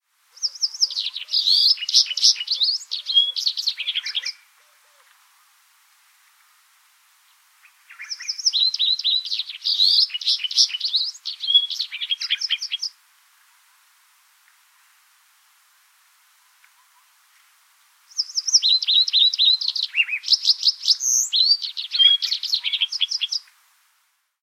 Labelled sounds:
Brimstone Canary (Crithagra sulphurata)
- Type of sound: song
- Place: Southwell, near Port Alfred, Eastern Cape, South Africa
- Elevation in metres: 260
- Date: 2017-06-30 08:17
- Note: Calling from large dead tree